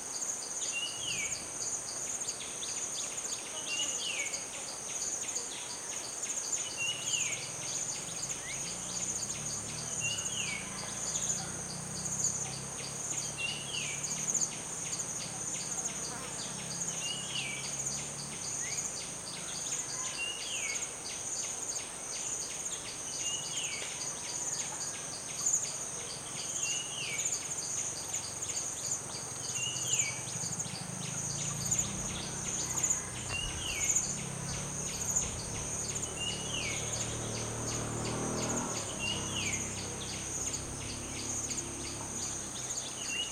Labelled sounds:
Puff-throated Babbler (Pellorneum ruficeps)
- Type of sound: call